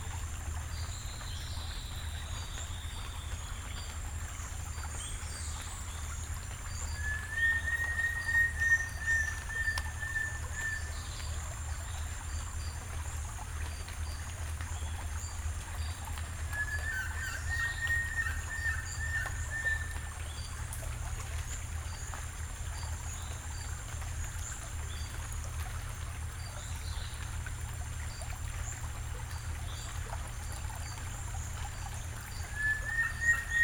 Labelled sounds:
Streak-chested Antpitta (Hylopezus perspicillatus)
- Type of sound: song